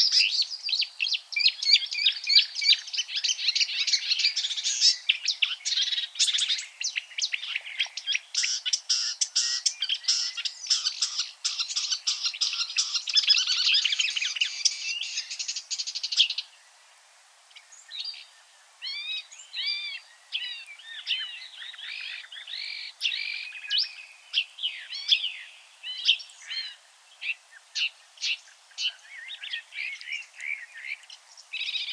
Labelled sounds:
Marsh Warbler (Acrocephalus palustris)
- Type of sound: song